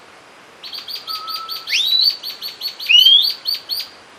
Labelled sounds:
Solitary Tinamou (Tinamus solitarius)
- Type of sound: call
- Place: Goiânia, Goiânia, Goiás, Brazil
- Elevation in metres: 700
- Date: 2021-07-02 11:04
- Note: In the first second there is a call. Ignore the song of Synallaxis scutata. I think it's a Macuco song (Tinamus solitarius) but for extraordinary affirmations you have to have extraordinary confirmations. Após confirmação com o proprietário da fazenda que há tempos tem conhecimento do macuco em sua propriedade acredito que realmente tenha gravado essa espécie em Goiânia